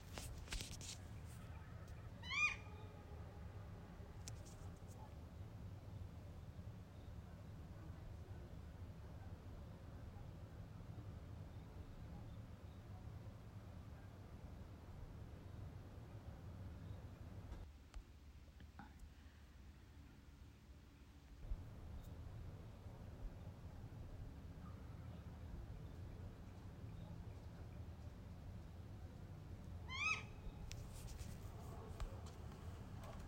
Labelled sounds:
Stygian Owl (Asio stygius)
- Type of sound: song
- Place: Tumbaco (near Quito), Distrito Metropolitano de Quito, Pichincha, Ecuador
- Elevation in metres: 2500
- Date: 2020-01-25 09:00